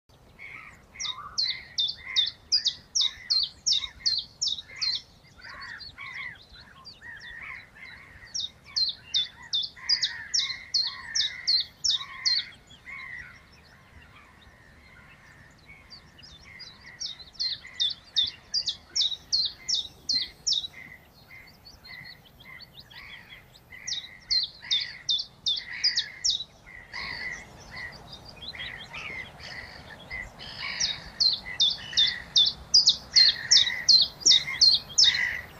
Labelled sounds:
Common Chiffchaff (Phylloscopus collybita)
- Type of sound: song
- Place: Brandenburg (near Storkow (Mark)), Brandenburg, Germany
- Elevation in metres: 30
- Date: 2017-04-03 07:16